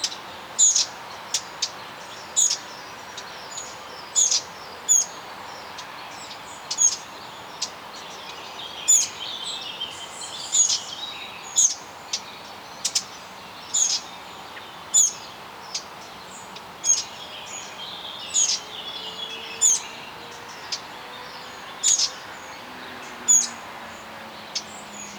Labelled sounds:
Eurasian Blackcap (Sylvia atricapilla)
- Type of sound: begging call